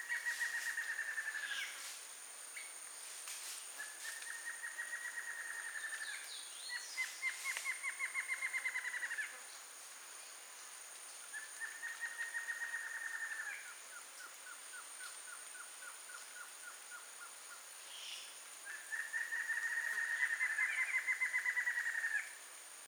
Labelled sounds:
Chestnut-backed Antshrike (Thamnophilus palliatus)